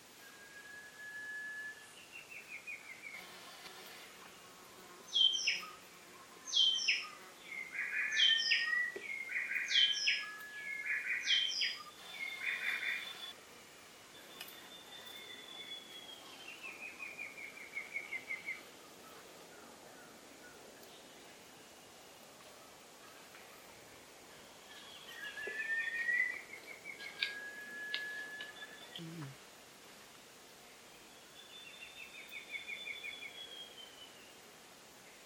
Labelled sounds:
Eastern Striolated Puffbird (Nystalus striolatus)
- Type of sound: song